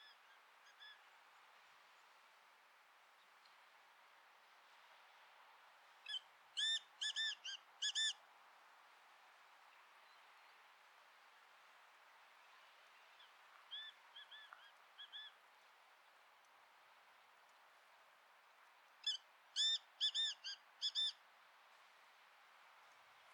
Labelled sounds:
Black Francolin (Francolinus francolinus)
- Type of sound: call